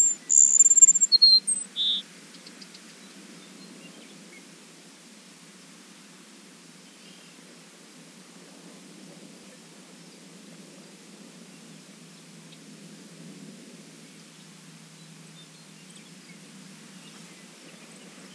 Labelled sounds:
Cassin's Sparrow (Peucaea cassinii)
- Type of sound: song